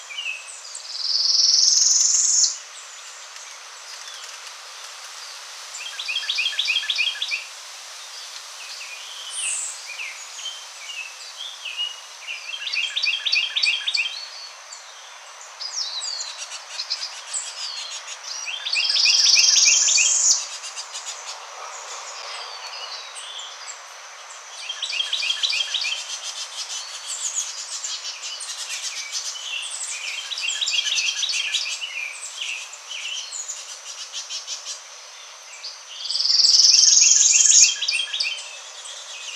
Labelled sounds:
Tropical Parula (Setophaga pitiayumi)
- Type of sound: song
- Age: adult
- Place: Brackettville, Kinney County, Texas, United States
- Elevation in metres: 340
- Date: 2020-07-03 07:52